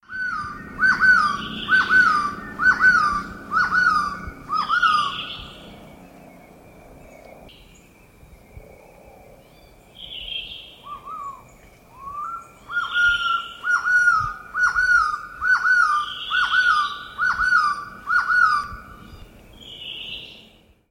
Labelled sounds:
Golden-headed Quetzal (Pharomachrus auriceps)
- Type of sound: song
- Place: Azulita area Merida, Venezuela
- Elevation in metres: 2500